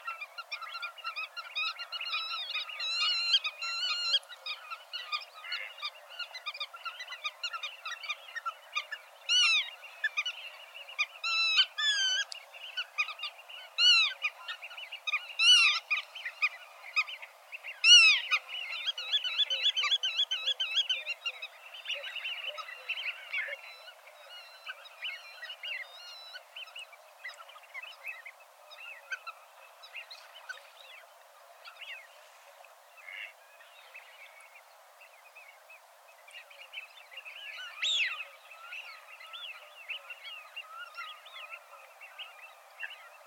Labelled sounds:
Black-tailed Godwit (Limosa limosa)